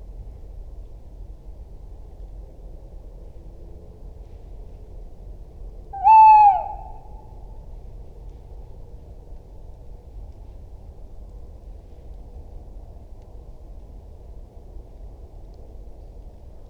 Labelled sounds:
Tawny Owl (Strix aluco)
- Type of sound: song